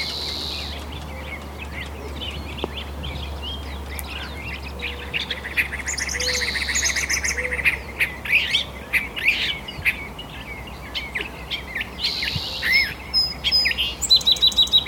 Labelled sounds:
Cactus Wren (Campylorhynchus brunneicapillus)
- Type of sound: song